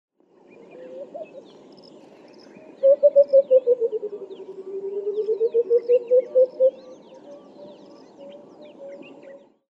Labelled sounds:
Burchell's Coucal (Centropus burchellii)
- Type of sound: song
- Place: Cheetah Inn area, Hoedspruit, Limpopo, South Africa
- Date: 2013-02-12 07:00